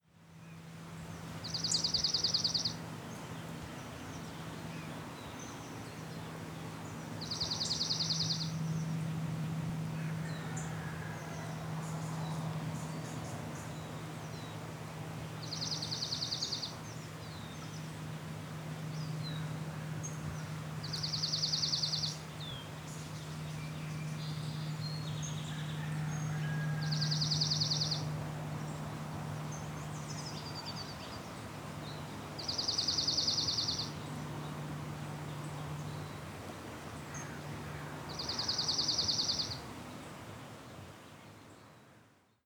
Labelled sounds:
Dark-eyed Junco (Junco hyemalis)
- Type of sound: song
- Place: Santa Barbara, California, Botanical Gardens, United States
- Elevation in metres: 220
- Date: 2018-04-23 9:28